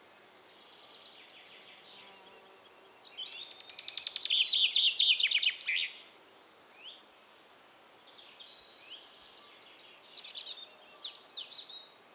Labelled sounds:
Common Chaffinch (Fringilla coelebs)
- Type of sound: song